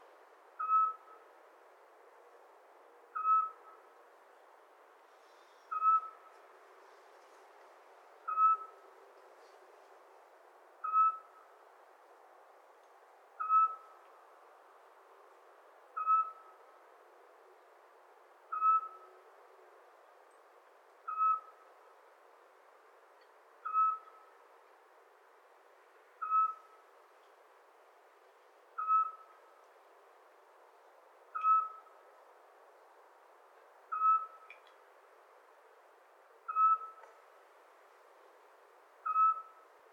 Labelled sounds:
Eurasian Scops Owl (Otus scops)
- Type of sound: song
- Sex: male
- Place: Delft, Delft, Zuid-Holland, Netherlands
- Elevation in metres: 0
- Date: 2021-05-27 23:28
- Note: After the bird was caught (and subsequently released) it appeared to be ringed in Italy